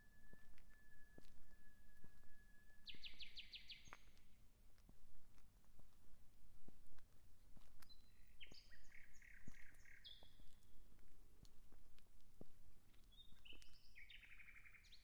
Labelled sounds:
Common Nightingale (Luscinia megarhynchos)
- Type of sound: song